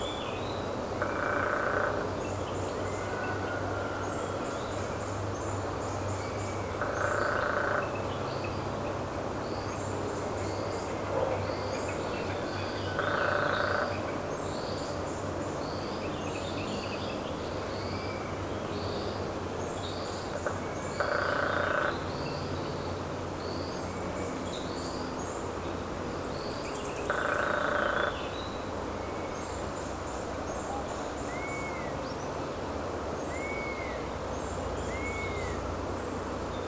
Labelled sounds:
Bronze-winged Woodpecker (Colaptes aeruginosus)
- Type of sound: call
- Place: Santuario Bosque de Niebla, Mexico
- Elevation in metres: 1400
- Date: 2016-04-02 07:30